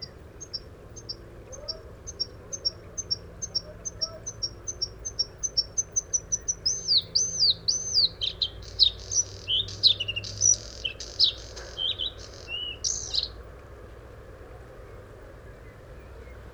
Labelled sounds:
Bluethroat (Luscinia svecica)
- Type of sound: song